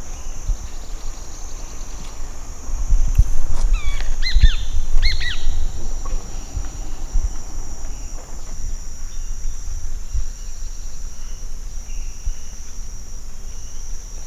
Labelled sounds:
Dusky-chested Flycatcher (Myiozetetes luteiventris)